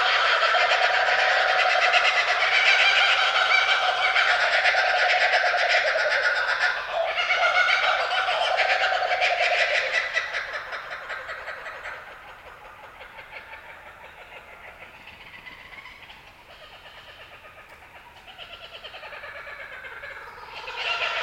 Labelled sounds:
Laughing Kookaburra (Dacelo novaeguineae)